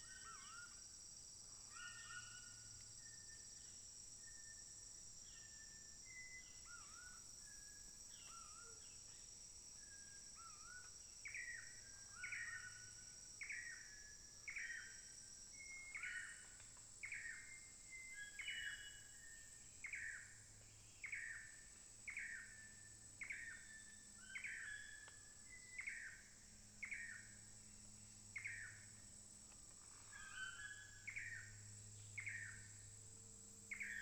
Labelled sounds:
Blue-backed Manakin (Chiroxiphia pareola)
- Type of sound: call